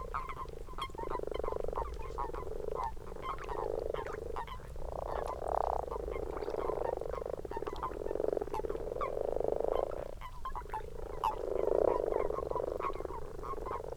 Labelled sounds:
Common Frog (Rana temporaria)
- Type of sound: advertisement call